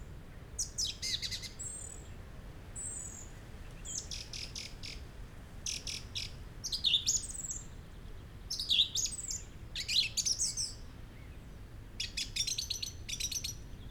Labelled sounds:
Song Thrush (Turdus philomelos)
- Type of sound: song